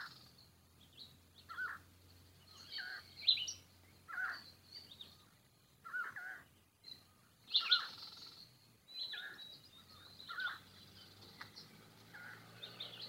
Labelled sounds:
Black-backed Antshrike (Thamnophilus melanonotus)
- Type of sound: song